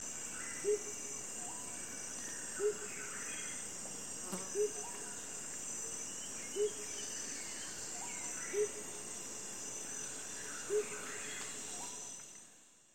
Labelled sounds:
Yellow-billed Barbet (Trachyphonus purpuratus)
- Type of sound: song
- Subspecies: goffinii
- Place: Parc National du Banco, Ivory Coast
- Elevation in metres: 30
- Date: 2019-12-17 10:00